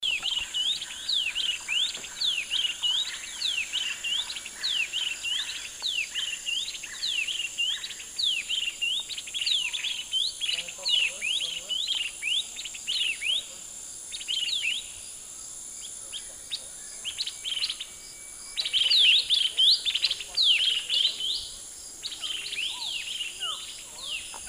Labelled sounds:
Golden Cuckooshrike (Campochaera sloetii)
- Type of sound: call
- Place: Kiunga Km17 on road to Tabubil, Papua New Guinea
- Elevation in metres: 300
- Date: 2009-07-15 15:50